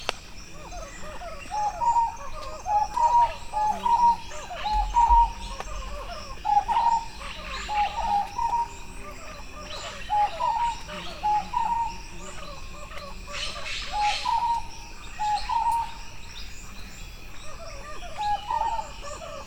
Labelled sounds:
Starred Wood Quail (Odontophorus stellatus)
- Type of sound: song
- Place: CICRA, PE, Peru
- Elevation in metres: 350
- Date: 2007-11-06 06:00
- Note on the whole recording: track T1505. Habitat: Bamboo. Weather: Warm, cloudy. Distance to observer: 15m. Id-ed by: Voice. Sex of main vocalizer: ?. Number vocalizing: 1